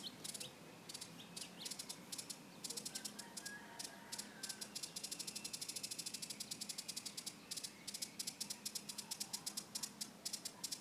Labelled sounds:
Broad-billed Hummingbird (Cynanthus latirostris)